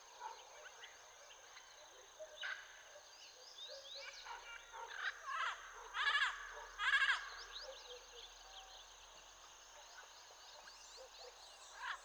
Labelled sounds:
Yellow-headed Amazon (Amazona oratrix)